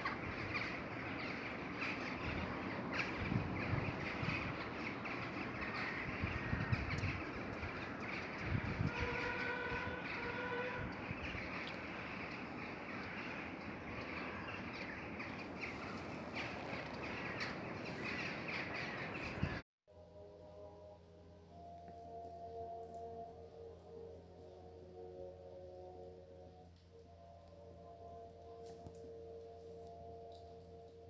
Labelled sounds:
Western Jackdaw (Coloeus monedula)
- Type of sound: song